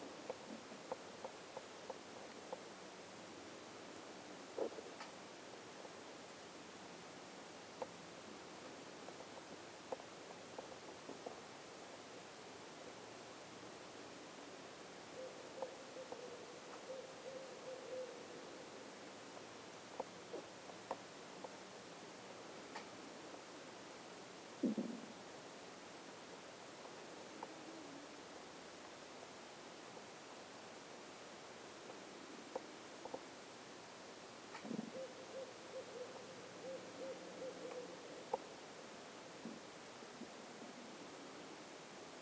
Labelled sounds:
Barred Owl (Strix varia)
- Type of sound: song